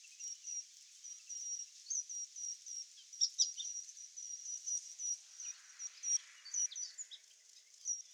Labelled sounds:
Eurasian Penduline Tit (Remiz pendulinus)
- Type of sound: call
- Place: D779, Étang de Charnier, Étang de Crey, Camargue, France
- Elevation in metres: 0
- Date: 2022-02-12 15:00